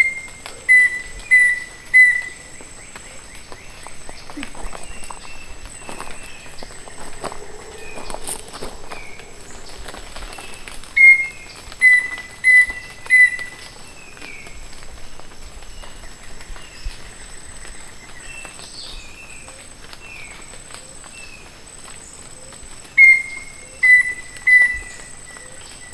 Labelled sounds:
Black-faced Antthrush (Formicarius analis)
- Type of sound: song